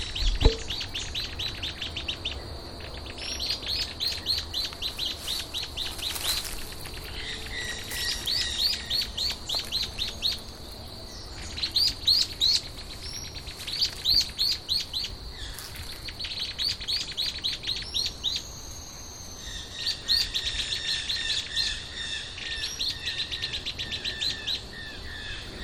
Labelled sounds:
Ochre-cheeked Spinetail (Synallaxis scutata)
- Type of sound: alarm call
- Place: Altamiro de Moura Pacheco State Park, Goianápolis, Goiás, Brazil
- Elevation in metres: 800
- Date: 2022-05-29 08:30